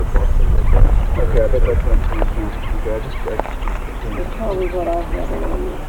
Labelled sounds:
Grey-breasted Woodpecker (Melanerpes hypopolius)
- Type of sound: call
- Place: Oaxaca, El Yagul Ruins, Mexico
- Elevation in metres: 1700
- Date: 1995-02-26